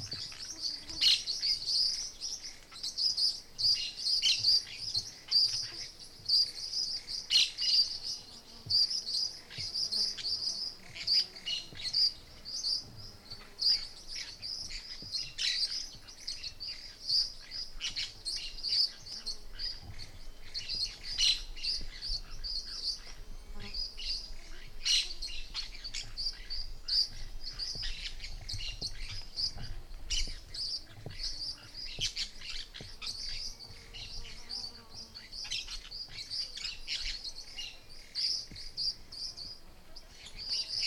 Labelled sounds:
Dusky-billed Parrotlet (Forpus modestus)